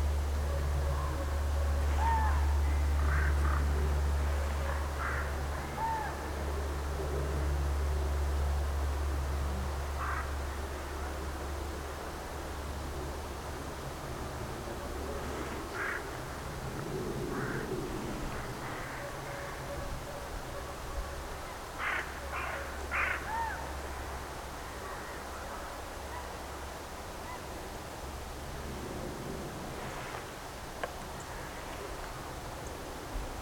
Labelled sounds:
Northern Raven (Corvus corax)
- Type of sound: begging call